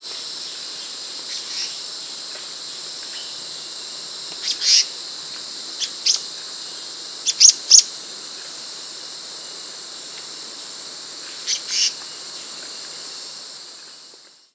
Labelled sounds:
Black-naped Monarch (Hypothymis azurea)
- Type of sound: call
- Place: Borneo Rainforest Lodge, Danum Valley, Sabah, Borneo, Malaysia
- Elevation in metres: 150
- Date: 2013-12-25 09:52